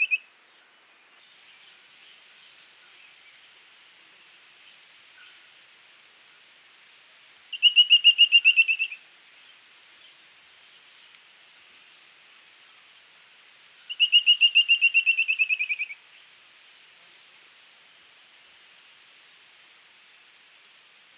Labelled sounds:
Rufous-backed Antvireo (Dysithamnus xanthopterus)
- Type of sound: song